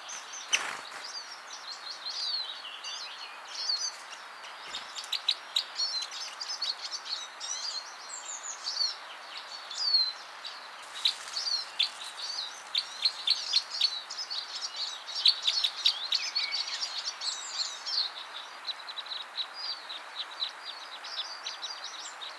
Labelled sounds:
Red Crossbill (Loxia curvirostra)
- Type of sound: flight call